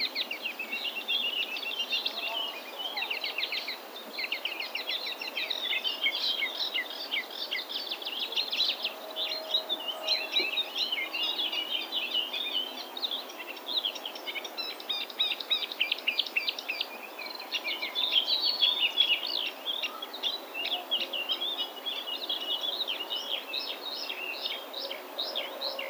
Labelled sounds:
Marsh Warbler (Acrocephalus palustris)